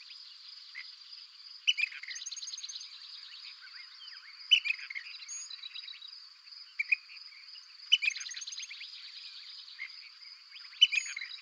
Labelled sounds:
Ash-throated Flycatcher (Myiarchus cinerascens)
- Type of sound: dawn song